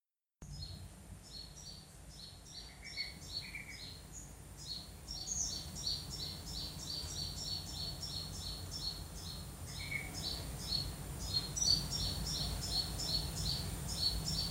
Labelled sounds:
Olive-backed Sunbird (Cinnyris jugularis)
- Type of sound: call
- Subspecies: ornatus
- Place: Stapok area of Batu Kawa, Bahagian Kuching, Sarawak, Malaysia
- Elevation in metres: 20
- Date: 2018-10-14 10:32
- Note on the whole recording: An unseen bird is foraging in a small tree with a yellow-vented bulbul (Pycnonotus goiavier), judging from the identified high-pitched sound, it is most likely that this call was made by a sunbird. Only after the recording did I saw the sunbird fly off.The recording was only amplified to make it louder and more audible. Same bird as XC438462